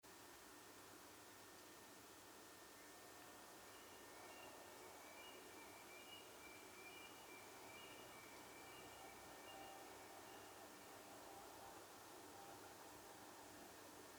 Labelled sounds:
Eurasian Stone-curlew (Burhinus oedicnemus)
- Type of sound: nocturnal flight call
- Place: Coulaines, Sarthe, Pays de la Loire, France
- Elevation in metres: 50
- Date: 2020-04-08 00:30